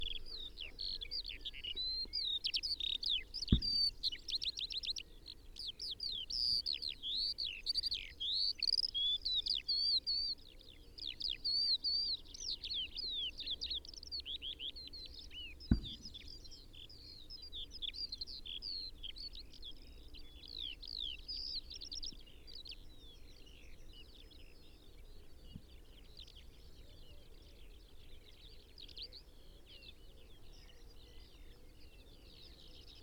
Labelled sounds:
Eurasian Skylark (Alauda arvensis)
- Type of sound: song
- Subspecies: arvensis
- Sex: male
- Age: adult
- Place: Ryedale District (near West Lutton), North Yorkshire, England, United Kingdom
- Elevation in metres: 90
- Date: 2020-06-25 07:37